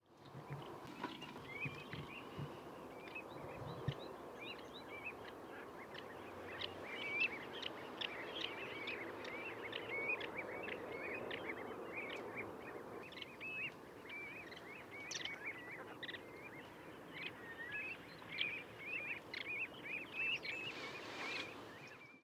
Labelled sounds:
Greater Sand Plover (Charadrius leschenaultii)
- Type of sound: call, flight call
- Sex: male
- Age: adult
- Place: Tramore, County Waterford, Ireland
- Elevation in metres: 0
- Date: 2022-05-05 07:30